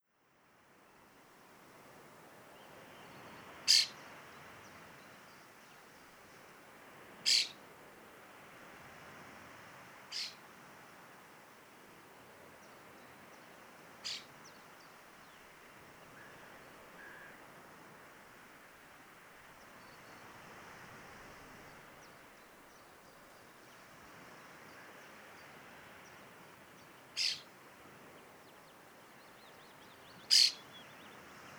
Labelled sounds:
Common Starling (Sturnus vulgaris)
- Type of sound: call
- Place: Kalana, Hiiumaa vald, Hiiu maakond, Estonia
- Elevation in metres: 0
- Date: 2020-05-03 06:00